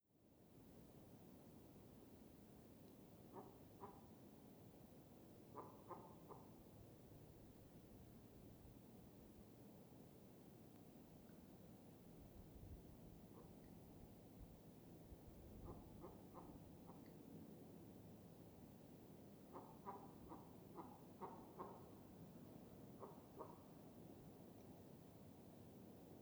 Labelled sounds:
Ural Owl (Strix uralensis)
- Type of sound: call
- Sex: female, male
- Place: Umeå, Umeå Municipality, Västerbottens län, Sweden
- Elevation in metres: 10
- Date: 2018-03-28 22:00
- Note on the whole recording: A compressed nine minute nocturnal session interpreted by me as follows: a female Ural Owl call from the left, a male responds from the right with series of bill snapping followed by one series of call. The session ends with the male flying over the microphones and perching on a tree on the left side. No exact locality given